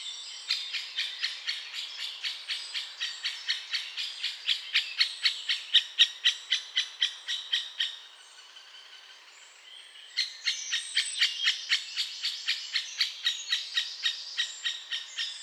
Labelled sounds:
Middle Spotted Woodpecker (Dendrocoptes medius)